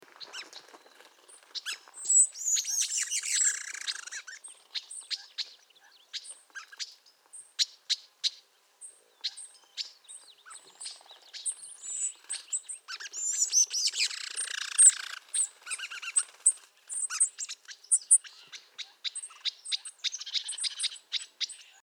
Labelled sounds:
Canyon Towhee (Melozone fusca)
- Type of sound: pair interaction duet
- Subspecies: mesoleuca
- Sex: female, male
- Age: adult
- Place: Silver Creek, Cave Creek Canyon, Cochise County, Arizona, United States
- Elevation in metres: 1500
- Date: 2022-08-09 06:45
- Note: four birds present, an apparent family group, and I missed the first several interaction duets, just a couple of bits here, but with a good terminal churring